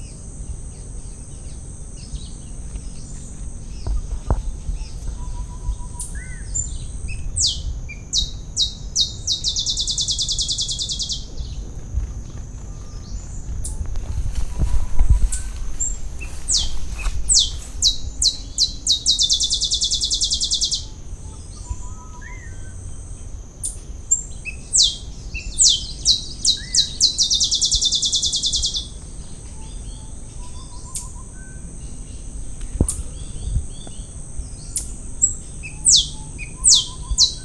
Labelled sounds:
Olive Sparrow (Arremonops rufivirgatus)
- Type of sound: song